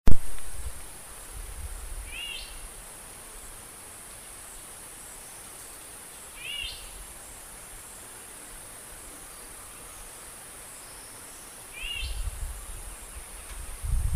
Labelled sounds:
Grey-eyed Bulbul (Iole propinqua)
- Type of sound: call
- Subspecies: propinqua
- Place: Doi Chiang Dao Wildlife Research Station, Tambon Chiang Dao, Amphoe Chiang Dao, Chang Wat Chiang Mai, Thailand
- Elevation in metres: 500
- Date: 2012-05-01 11:30